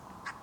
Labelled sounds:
Carrion Crow (Corvus corone)
- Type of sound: call
- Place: Gambaiseuil, Yvelines, Île-de-France, France
- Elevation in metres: 150
- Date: 2018-02-18 08:00